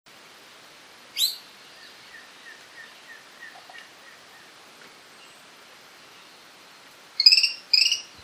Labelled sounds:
Drab-breasted Bamboo Tyrant (Hemitriccus diops)
- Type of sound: song
- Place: Trilha dos Tucanos, Tapirai, São Paulo, Brazil
- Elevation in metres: 750
- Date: 2018-09-08 9:13